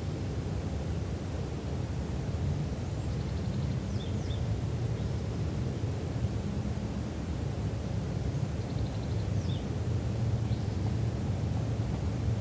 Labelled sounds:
Northern Flicker (Colaptes auratus)
- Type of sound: call